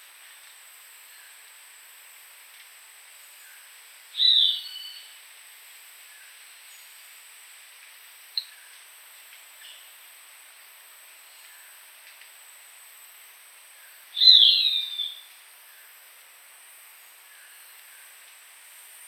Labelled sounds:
Roadside Hawk (Rupornis magnirostris)
- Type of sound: song